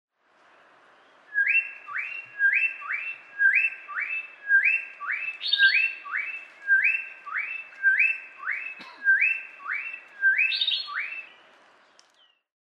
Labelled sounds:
Southern Boubou (Laniarius ferrugineus)
- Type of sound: song
- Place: Kurisa Moya, Tzaneen, Limpopo, South Africa
- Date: 2013-02-06 06:00